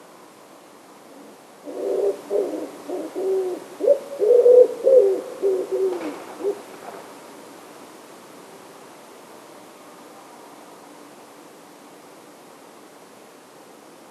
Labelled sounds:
Common Wood Pigeon (Columba palumbus)
- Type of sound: song
- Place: Stadtwald Augsburg, WEST OF LANGES GERÄUMT, Germany
- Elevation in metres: 500
- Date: 2015-08-12 09:30
- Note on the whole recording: "song & 'wing'" -- in mixed forest >> sound was trapped. >> "song & wing" ...hear at: 0:01, 1:44, 2:06, 2:21